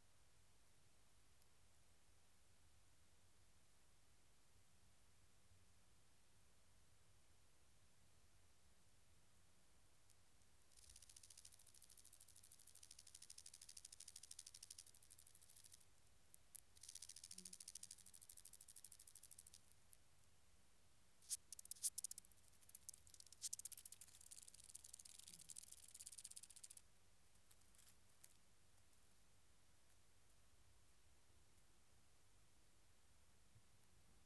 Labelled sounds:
Woodland Grasshopper (Omocestus rufipes)
- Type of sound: courtship song